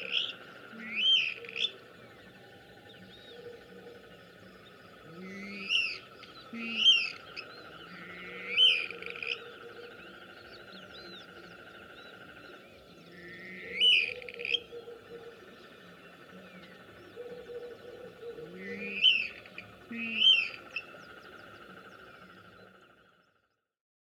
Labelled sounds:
Plumbeous Rail (Pardirallus sanguinolentus)
- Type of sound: song